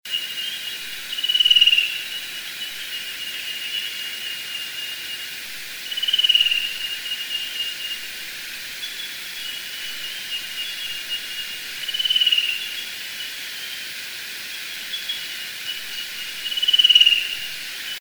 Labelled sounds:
Fan-tailed Cuckoo (Cacomantis flabelliformis)
- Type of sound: song
- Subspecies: flabelliformis
- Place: Wollemi National Park, New South Wales, Australia
- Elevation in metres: 1000
- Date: 2007-07-30